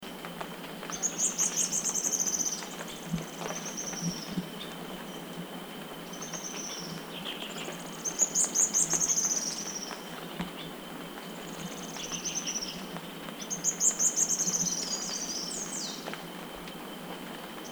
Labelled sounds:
Pallid Spinetail (Cranioleuca pallida)
- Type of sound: song
- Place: Itapevi, São Paulo, Brazil
- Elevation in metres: 950
- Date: 2011-06-03 06:30
- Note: FNJV 30228